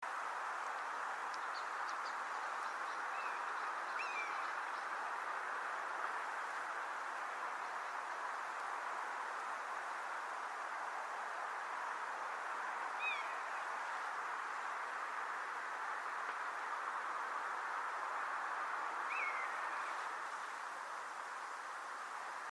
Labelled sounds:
Common Buzzard (Buteo buteo)
- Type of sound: flight call
- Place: Neuenheimer Feld, Rhein-Neckar-Kreis (near Heidelberg), Karlsruhe, Baden-Württemberg, Germany
- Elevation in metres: 110
- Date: 2019-01-01 16:45
- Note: The east wind brought the sound of traffic